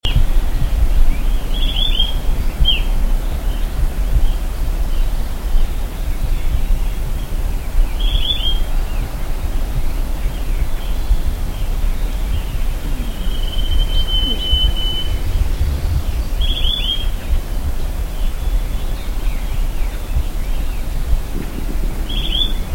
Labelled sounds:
Long-tailed Minivet (Pericrocotus ethologus)
- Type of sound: song
- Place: Hunan province, Ba Da Gong Shan, China
- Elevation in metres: 1500
- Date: 2010-06-04